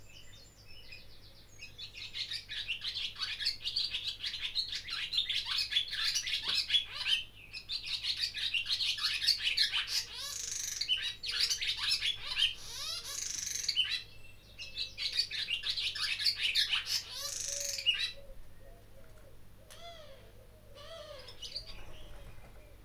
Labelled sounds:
Barn Swallow (Hirundo rustica)
- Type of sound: song
- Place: Ryedale District (near Helperthorpe), North Yorkshire, England, United Kingdom
- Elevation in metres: 80
- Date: 2017-06-04 04:20